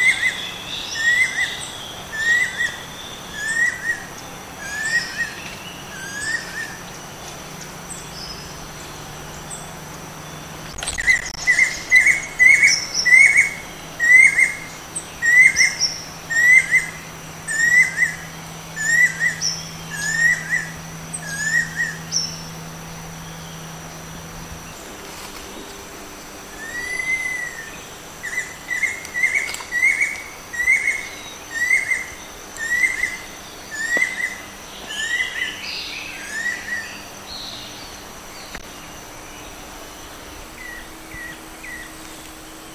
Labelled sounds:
Banded Kingfisher (Lacedo pulchella)